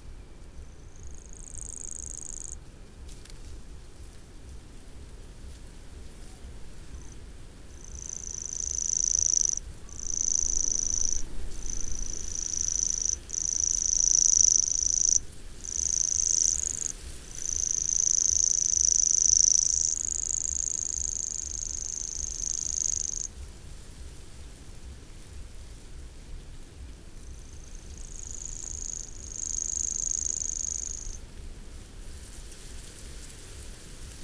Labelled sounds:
Common Grasshopper Warbler (Locustella naevia)
- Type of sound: song